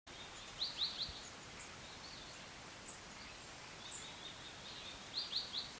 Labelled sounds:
Great Tit (Parus major)
- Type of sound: call
- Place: observatorio del acebrón, el rocío, huelva, andalucía, Spain
- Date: 2015-10-08
- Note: En el primer tercio del siglo XX un noble con una gran capacidad económica se enamoró de este lugar y construyó un palacio allí, lugar que hoy día se puede visitar y de hecho hay gran afluencia de público. El entorno natural que lo rodea es un bosque de pinos predominantemente, aunque también encinas, alcornoques y algún eucalipto enorme. hay una laguna y por la zona circulan arroyos rodeados de una peculiar mezcla de helechos, lianas y árboles de ribera que se da en pocos lugares